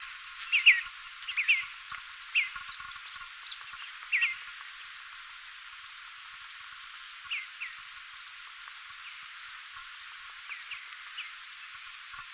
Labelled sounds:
Western Bluebird (Sialia mexicana)
- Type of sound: song
- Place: Mount Laguna, CA, United States
- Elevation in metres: 1400
- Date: 2007-02-21 08:10
- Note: ID certainty 80%. (Archiv. tape 501 side A track 70 seq. A)